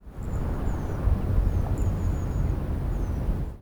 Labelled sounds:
Eurasian Penduline Tit (Remiz pendulinus)
- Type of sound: flight call
- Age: juvenile
- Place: Vlissingen telpost Nolle, Netherlands
- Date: 2023-10-18 11:54